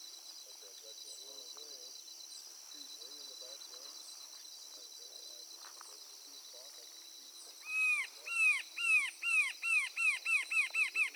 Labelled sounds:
Rufous-capped Antshrike (Thamnophilus ruficapillus)
- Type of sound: song